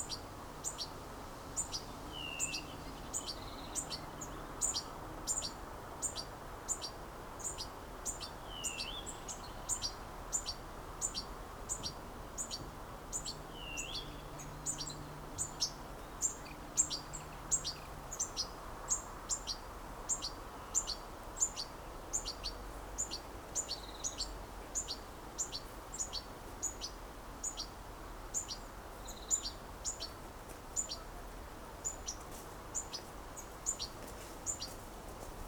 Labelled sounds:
European Goldfinch (Carduelis carduelis)